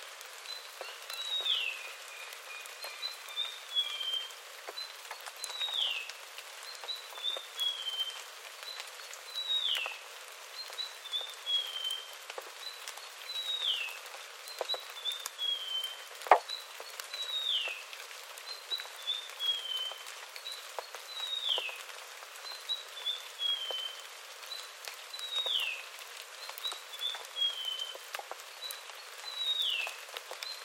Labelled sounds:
Papuan Logrunner (Orthonyx novaeguineae)
- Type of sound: song